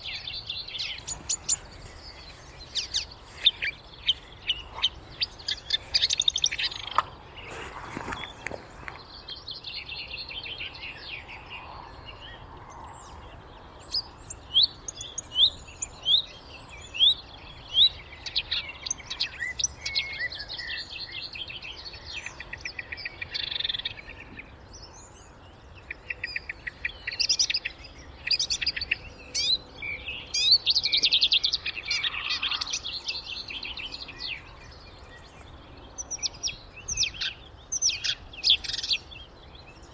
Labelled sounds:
Marsh Warbler (Acrocephalus palustris)
- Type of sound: song